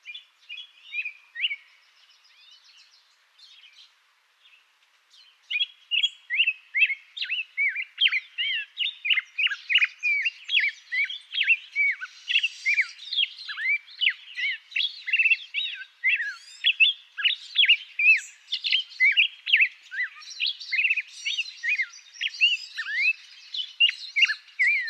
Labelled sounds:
Black-headed Grosbeak (Pheucticus melanocephalus)